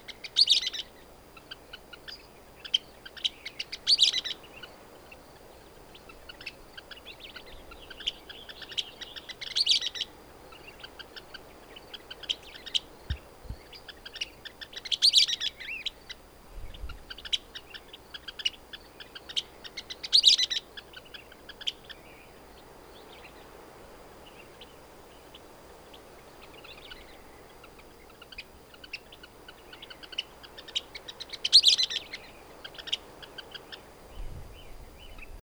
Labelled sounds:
Western Kingbird (Tyrannus verticalis)
- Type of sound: dawn song